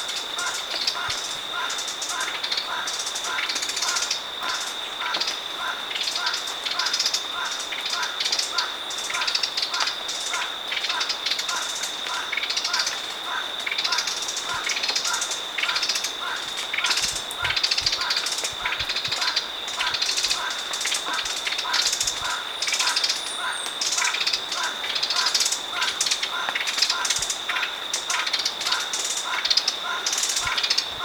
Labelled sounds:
Grey-breasted Wood Wren (Henicorhina leucophrys)